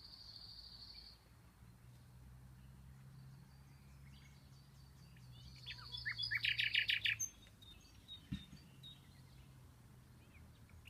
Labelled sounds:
Common Nightingale (Luscinia megarhynchos)
- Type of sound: song